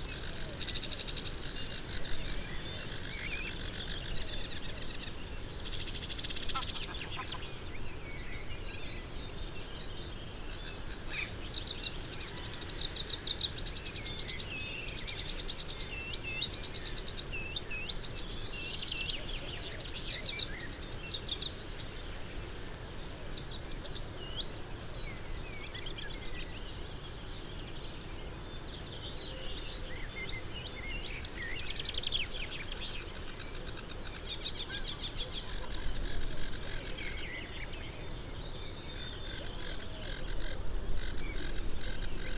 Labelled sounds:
Common Grasshopper Warbler (Locustella naevia)
- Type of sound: song